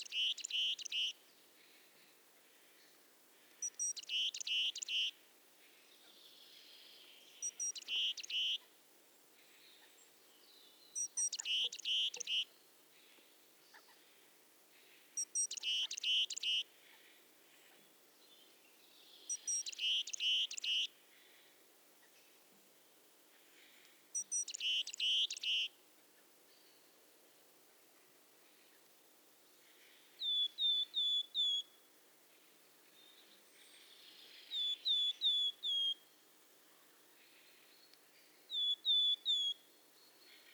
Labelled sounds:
Willow Tit (Poecile montanus)
- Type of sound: song